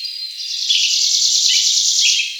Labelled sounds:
Cinnamon Bracken Warbler (Bradypterus cinnamomeus)
- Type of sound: song
- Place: Vikongwa camp and general area, Ndundulu, Udzungwa Mts, Tanzania
- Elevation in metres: 1385
- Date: 2018-11-02 08:08